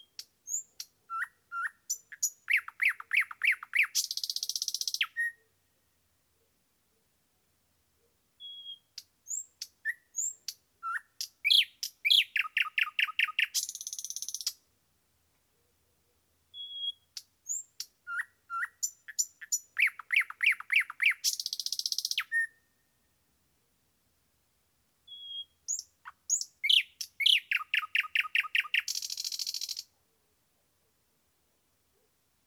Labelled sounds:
Thrush Nightingale (Luscinia luscinia)
- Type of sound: song